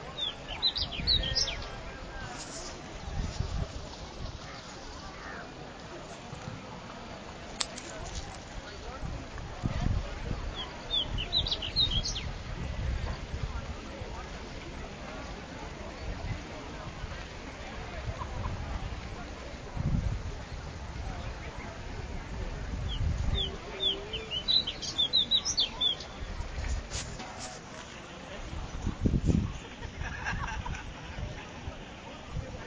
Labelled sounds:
Pied Bush Chat (Saxicola caprata)
- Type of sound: song